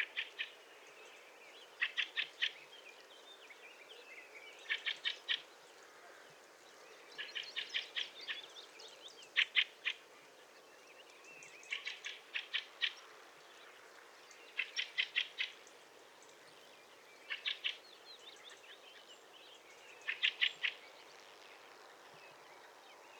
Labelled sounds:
Fieldfare (Turdus pilaris)
- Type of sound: alarm call